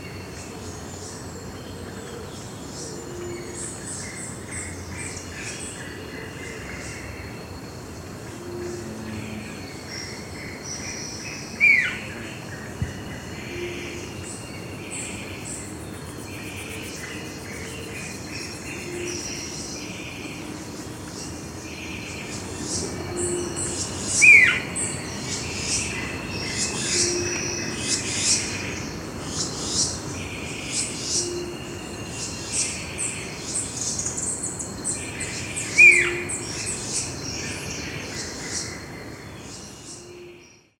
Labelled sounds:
Olive-backed Woodcreeper (Xiphorhynchus triangularis)
- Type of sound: call